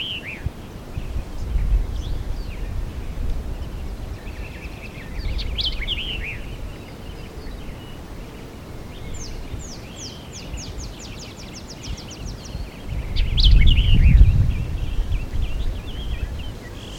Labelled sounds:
White-eyed Vireo (Vireo griseus)
- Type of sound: song